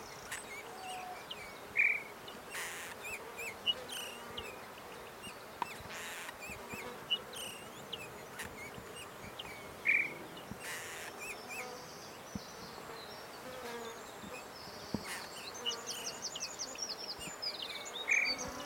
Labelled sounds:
Eurasian Bullfinch (Pyrrhula pyrrhula)
- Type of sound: song
- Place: Bartlemy, County Cork, Ireland
- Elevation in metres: 90
- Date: 2018-06-26 10:11
- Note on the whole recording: Typically unobtrusive crystallised song given by a male Bullfinch in a hedgerow at close range, seemingly unaware of or unconcerned by my presence. Unfiltered